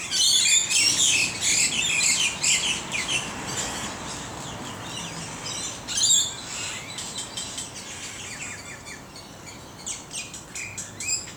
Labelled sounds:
Common Myna (Acridotheres tristis)